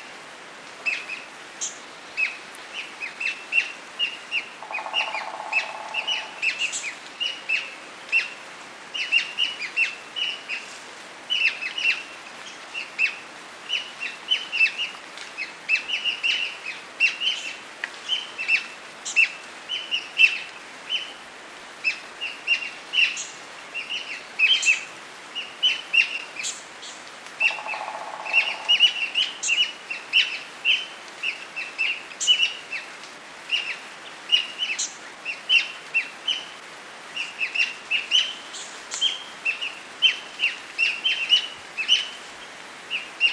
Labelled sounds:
Ferruginous Antbird (Drymophila ferruginea)
- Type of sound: call